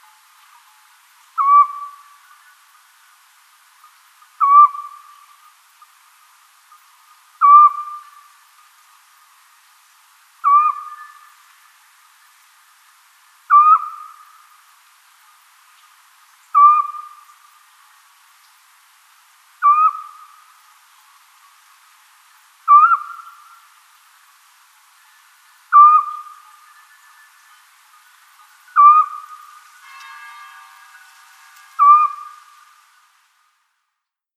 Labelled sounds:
Eurasian Scops Owl (Otus scops)
- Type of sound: song
- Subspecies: mallorcae
- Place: Monasteiro Lluc, Serra Tramuntana, Spain
- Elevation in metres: 480
- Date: 2017-03-12 10:15